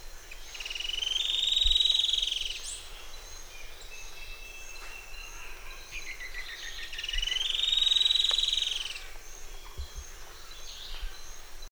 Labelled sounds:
Rufous-tailed Xenops (Microxenops milleri)
- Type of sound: song